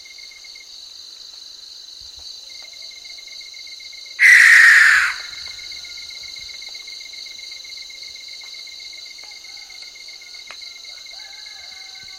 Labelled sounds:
Sulawesi Masked Owl (Tyto rosenbergii)
- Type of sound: call
- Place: Lore Lindu National Park, Sulawesi, Indonesia
- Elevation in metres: 1900
- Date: 2013-09-29 03:30
- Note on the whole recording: Part three of a twenty two minute recording I made of this bird circling two corn fields. The first call starts at 0:04, it calls again at 0:52 and again at 1:34. Same bird as XC152130